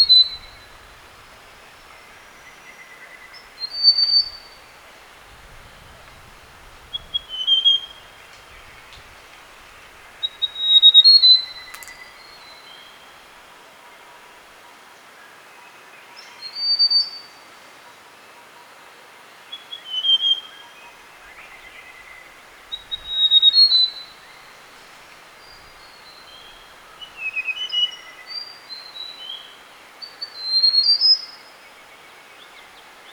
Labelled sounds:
Mountain Tailorbird (Phyllergates cucullatus)
- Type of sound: song